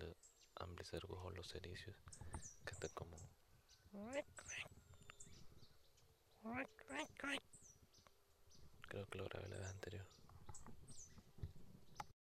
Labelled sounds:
Chestnut-capped Warbler (Basileuterus delattrii)
- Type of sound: call